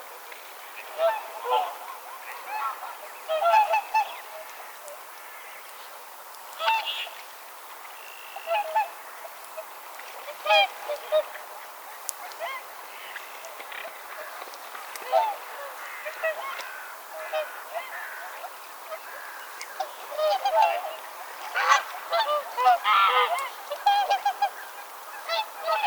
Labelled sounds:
Whooper Swan (Cygnus cygnus)